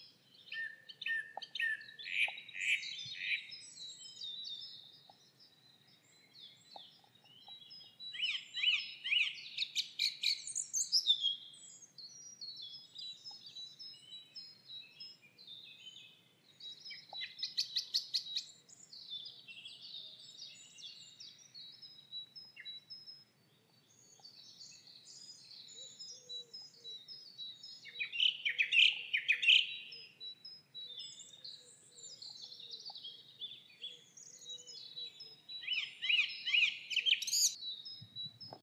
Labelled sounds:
Song Thrush (Turdus philomelos)
- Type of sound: song